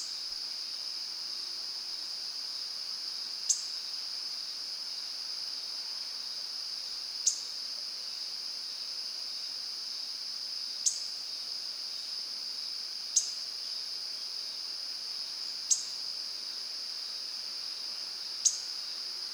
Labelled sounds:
Indigo Bunting (Passerina cyanea)